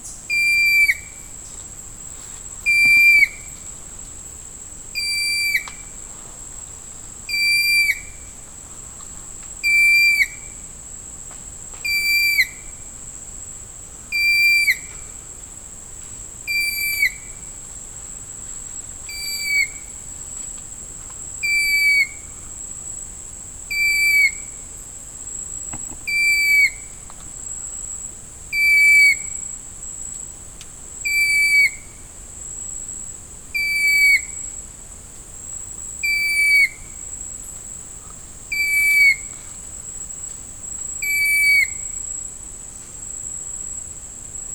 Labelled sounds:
Rufous-crowned Antpitta (Pittasoma rufopileatum)
- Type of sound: song